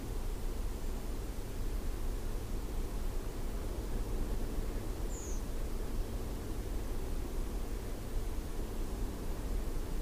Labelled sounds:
Redwing (Turdus iliacus)
- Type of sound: nocturnal flight call
- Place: Strandcamping Groede, camping in Zeeland direct aan zee (near Groede), Sluis, Zeeland, Netherlands
- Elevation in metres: 0
- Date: 2020-10-18 01:22
- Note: De opname is niet aangepast. Biotoop bestaat uit velden omzoomd door struiken en bomen die beschutting bieden, omgeven door: oevers en rietmoerassen, zoet open water, schorren, slikken, duinlandschap en zeekust